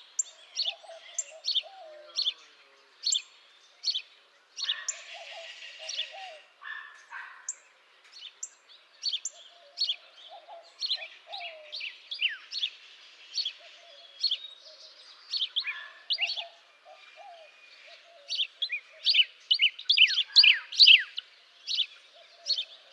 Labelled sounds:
Northern Cardinal (Cardinalis cardinalis)